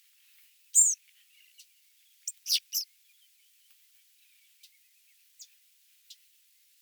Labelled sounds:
Common Yellowthroat (Geothlypis trichas)
- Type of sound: alarm call, call
- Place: Topolobampo, Ahome, Sinaloa, Mexico
- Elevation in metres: 40
- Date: 2019-09-24 07:00